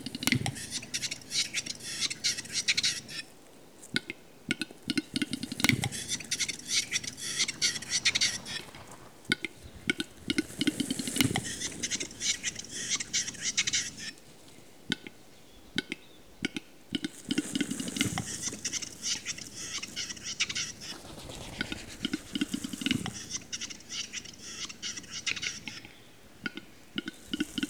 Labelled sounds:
Western Capercaillie (Tetrao urogallus)
- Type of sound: song